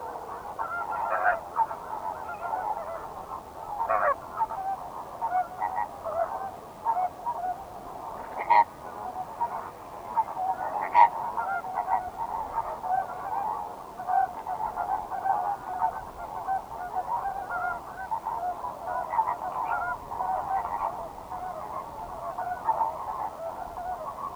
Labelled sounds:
Greater Flamingo (Phoenicopterus roseus)
- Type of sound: call